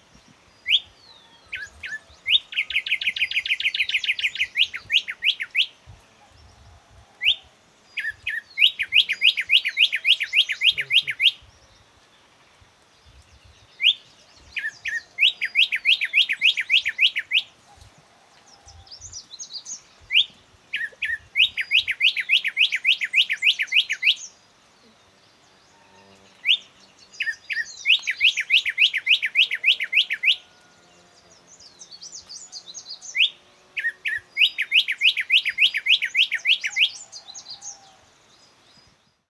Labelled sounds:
Black-striped Sparrow (Arremonops conirostris)
- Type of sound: song